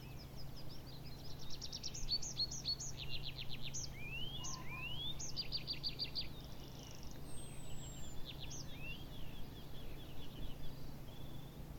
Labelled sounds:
Tree Pipit (Anthus trivialis)
- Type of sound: song